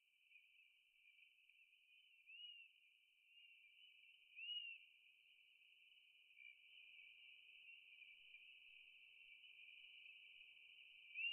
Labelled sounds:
Chilean Elaenia (Elaenia chilensis)
- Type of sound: call
- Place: Doctor Manuel Belgrano, Jujuy, Argentina
- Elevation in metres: 2100
- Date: 2017-01-15 10:30